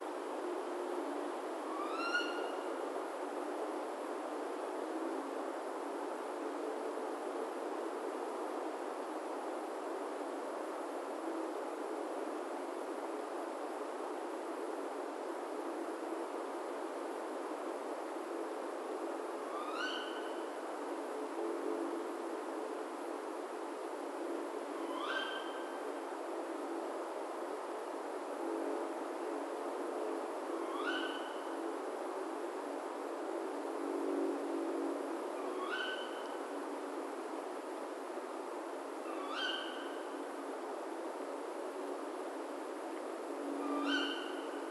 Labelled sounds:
Tawny Owl (Strix aluco)
- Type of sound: call
- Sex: female
- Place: Siebentischwald, Augsburg, Bavarian Swabia, Bavaria, Germany
- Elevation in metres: 500
- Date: 2014-09-03 22:30
- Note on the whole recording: in mixed forest - call-female-at 0:00-2:38 ...+ Martes!-at 4:22-4:59 --- rest pause -- sound was trapped